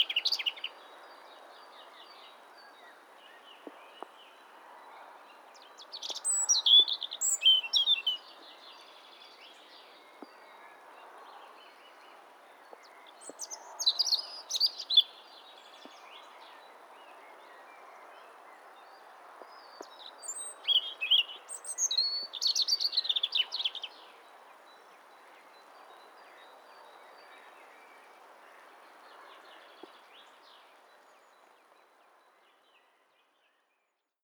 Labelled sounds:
European Robin (Erithacus rubecula)
- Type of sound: song